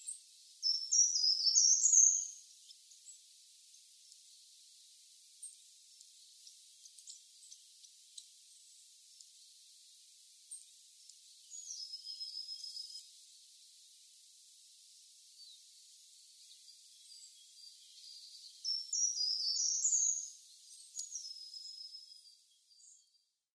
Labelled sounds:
Short-toed Treecreeper (Certhia brachydactyla)
- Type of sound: song